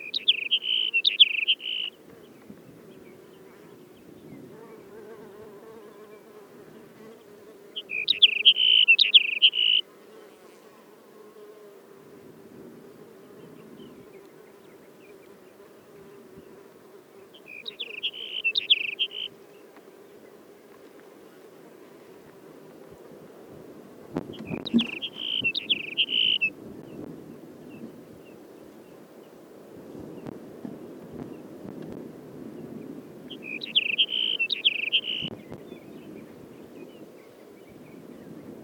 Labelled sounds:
Sagebrush Sparrow (Artemisiospiza nevadensis)
- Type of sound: song